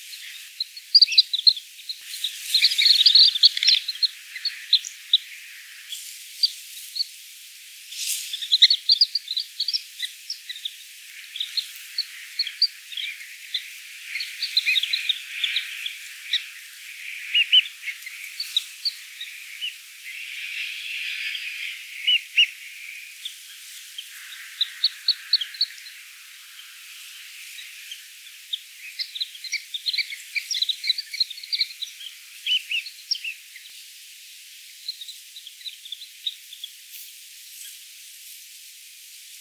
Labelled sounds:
Little Stint (Calidris minuta)
- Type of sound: call
- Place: Hyères, Var, Provence-Alpes-Côte d'Azur, France
- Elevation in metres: 0
- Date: 2017-04-28 18:30